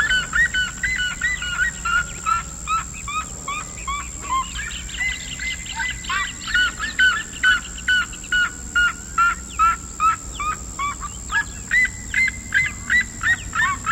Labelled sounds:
Red-legged Seriema (Cariama cristata)
- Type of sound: song